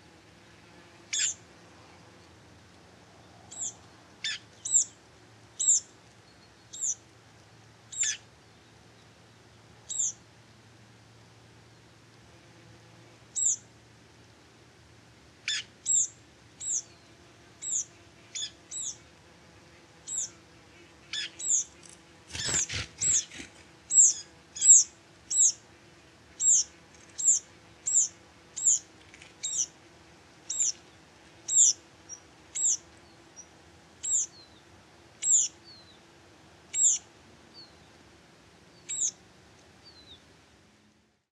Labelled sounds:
Tree Pipit (Anthus trivialis)